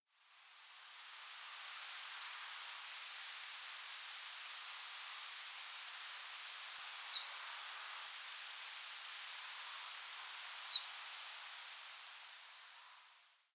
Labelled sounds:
Common Reed Bunting (Emberiza schoeniclus)
- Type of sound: flight call, nocturnal flight call
- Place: Arnhem, Arnhem, Gelderland, Netherlands
- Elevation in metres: 10
- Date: 2017-10-31 02:49